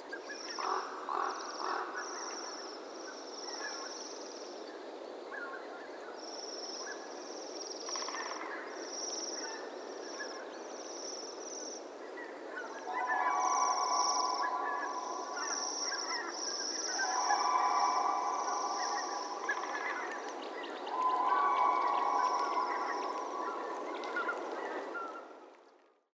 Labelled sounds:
Bohemian Waxwing (Bombycilla garrulus)